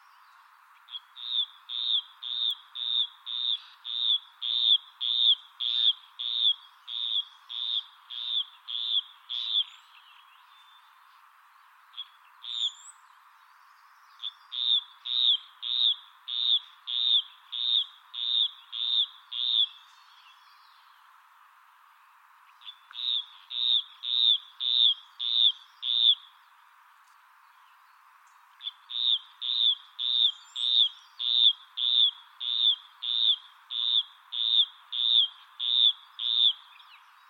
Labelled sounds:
Javan Bush Warbler (Locustella montis)
- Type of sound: song
- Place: Licin, Kabupaten Banyuwangi, Jawa Timur, Indonesia
- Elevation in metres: 1900
- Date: 2017-06-24 07:00